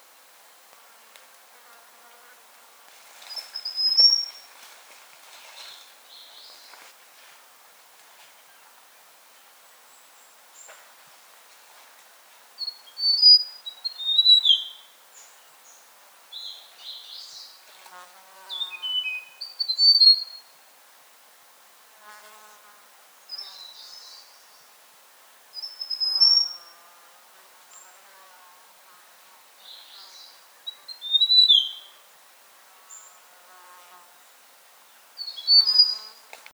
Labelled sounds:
Mountain Tailorbird (Phyllergates cucullatus)
- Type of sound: song